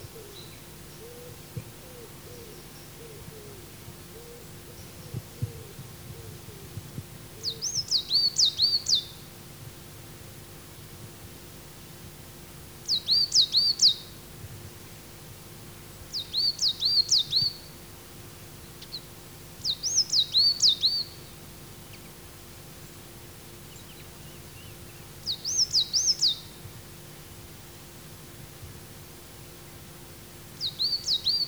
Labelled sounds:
Coal Tit (Periparus ater)
- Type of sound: song